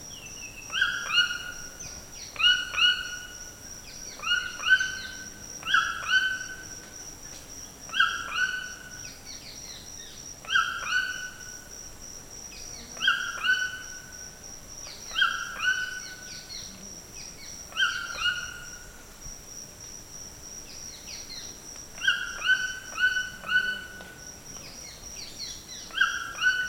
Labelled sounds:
White-throated Toucan (Ramphastos tucanus)
- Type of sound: song